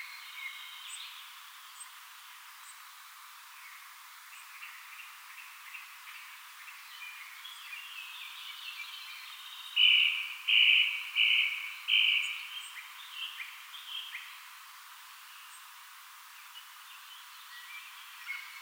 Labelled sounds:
Song Thrush (Turdus philomelos)